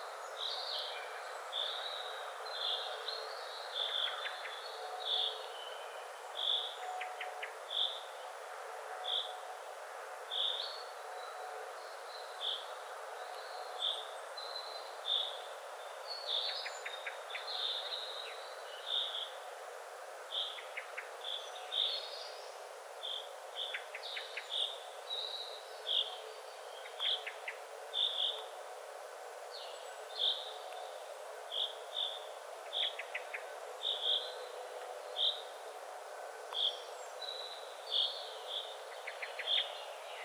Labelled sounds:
Common Chaffinch (Fringilla coelebs)